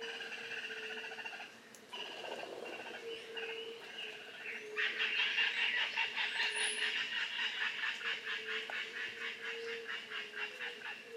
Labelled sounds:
Pale-billed Woodpecker (Campephilus guatemalensis)